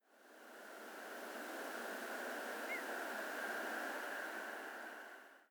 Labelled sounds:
Little Bittern (Ixobrychus minutus)
- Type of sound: flight call, nocturnal flight call
- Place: Tychy Hetmańska (near Tychy), Tychy, śląskie, Poland
- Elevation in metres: 260
- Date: 2020-05-10 22:54